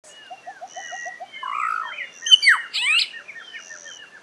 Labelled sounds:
Solitary Cacique (Cacicus solitarius)
- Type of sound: song
- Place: Fundação Bradesco, Formoso do Araguaia, Tocantins, Brazil
- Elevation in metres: 200
- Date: 2018-10-27 11:49